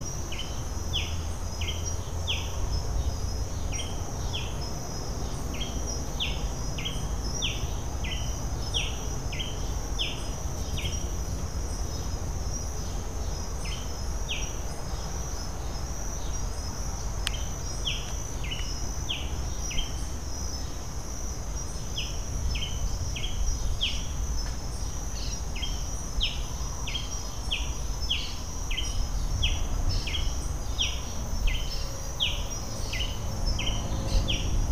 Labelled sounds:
Ruby-crowned Tanager (Tachyphonus coronatus)
- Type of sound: call
- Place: Blumenau, Blumenau, Santa Catarina, Brazil
- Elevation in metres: 220
- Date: 2023-01-17 18:10